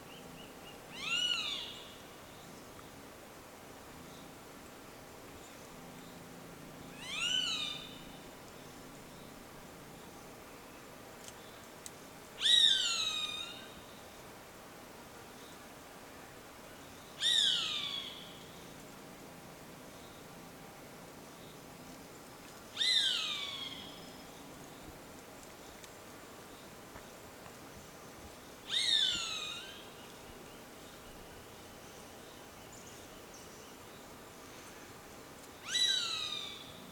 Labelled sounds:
Roadside Hawk (Rupornis magnirostris)
- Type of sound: call